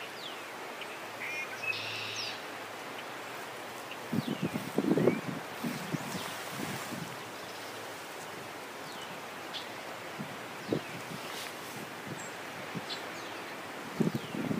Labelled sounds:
Red-winged Blackbird (Agelaius phoeniceus)